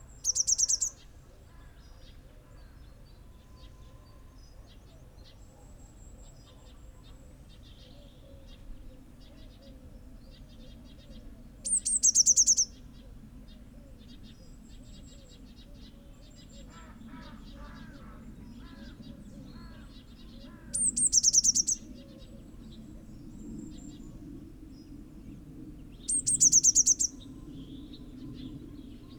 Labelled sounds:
Eurasian Blue Tit (Cyanistes caeruleus)